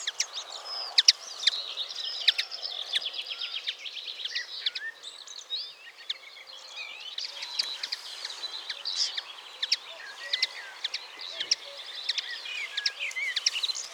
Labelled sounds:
Common Linnet (Linaria cannabina)
- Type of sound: flight call
- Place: Les Bréviaires, Yvelines, Île-de-France, France
- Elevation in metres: 170
- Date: 2020-05-24 06:00